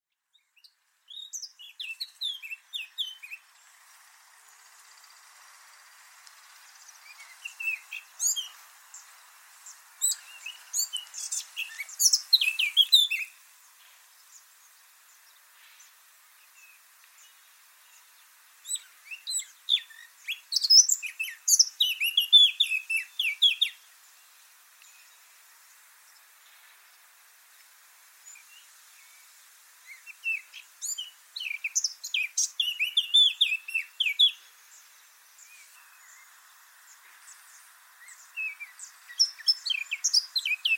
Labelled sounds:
Eurasian Blackcap (Sylvia atricapilla)
- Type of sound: song
- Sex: male
- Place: Rua do Castro Máximo, São Vicente, Braga, Portugal
- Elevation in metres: 180
- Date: 2022-05-17 11:10